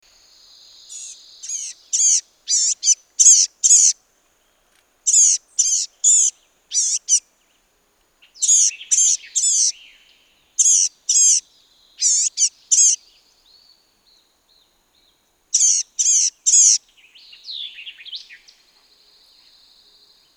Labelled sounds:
Blue-grey Gnatcatcher (Polioptila caerulea)
- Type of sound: call
- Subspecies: caesiogaster
- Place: Lucayan Estates, West Grand Bahama, Bahamas
- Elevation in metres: 10
- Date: 2016-05-17 08:30
- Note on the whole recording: calls from the male of a pair moving high in tall, open pine forest